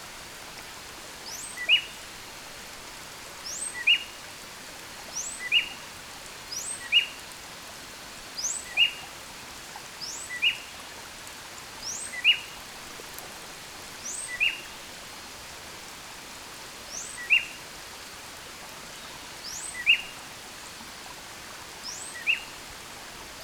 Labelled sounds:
Grey-breasted Wood Wren (Henicorhina leucophrys)
- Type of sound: song